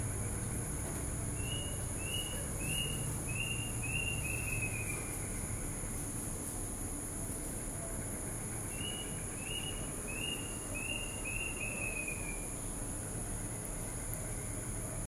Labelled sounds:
Plaintive Cuckoo (Cacomantis merulinus)
- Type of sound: song
- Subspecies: threnodes
- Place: Stapok area of Batu Kawa, Bahagian Kuching, Sarawak, Malaysia
- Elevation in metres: 20
- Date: 2019-03-02 19:07
- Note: Raw recording save for the volume, with some wind noise as at the time it was slightly windy. Bird was calling in the dark among a large tree